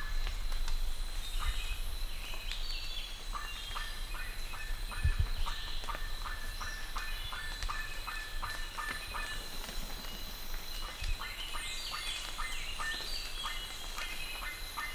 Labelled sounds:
Cauca Guan (Penelope perspicax)